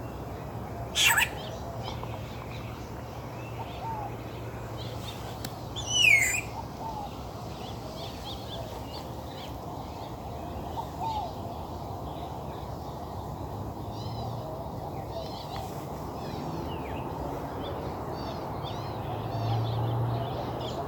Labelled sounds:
Green Oriole (Oriolus flavocinctus)
- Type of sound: call
- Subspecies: flavocinctus
- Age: adult
- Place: Charles Darwin University, Darwin Municipality, Northern Territory, Australia
- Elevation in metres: 10
- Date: 2021-05-14 07:19